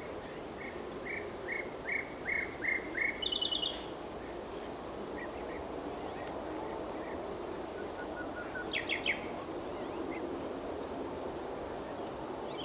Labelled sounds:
Common Nightingale (Luscinia megarhynchos)
- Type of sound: song